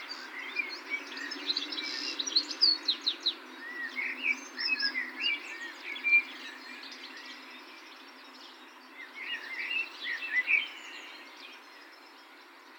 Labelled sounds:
European Goldfinch (Carduelis carduelis)